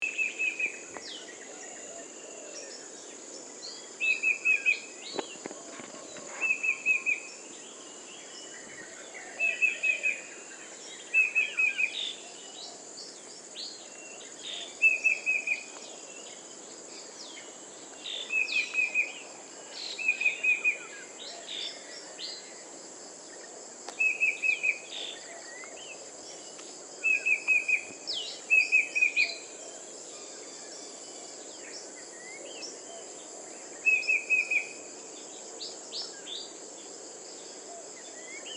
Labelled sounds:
Banded Bay Cuckoo (Cacomantis sonneratii)
- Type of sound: call
- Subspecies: malayanus
- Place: Singapore Kranji Marshes, Singapore
- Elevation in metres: 10
- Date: 2017-01-09 07:30
- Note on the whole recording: in tree at the edge of marshland